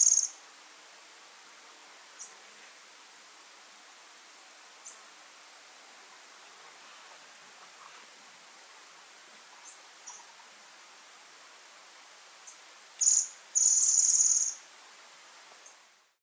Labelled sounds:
White-sided Flowerpiercer (Diglossa albilatera)
- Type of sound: song